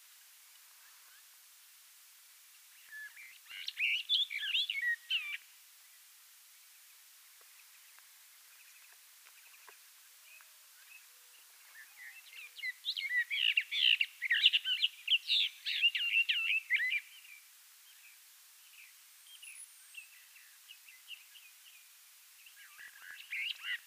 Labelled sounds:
Grey Thrasher (Toxostoma cinereum)
- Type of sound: song